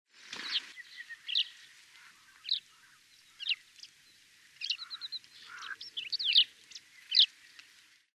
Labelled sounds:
Red-capped Lark (Calandrella cinerea)